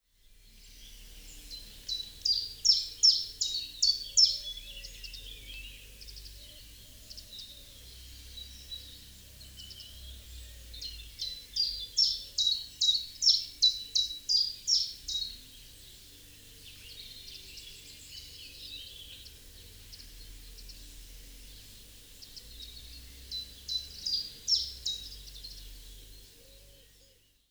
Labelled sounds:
Common Chiffchaff (Phylloscopus collybita)
- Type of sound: song
- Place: Bellac, Haute-Vienne, Nouvelle-Aquitaine, France
- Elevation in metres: 200
- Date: 2018-05-02 14:05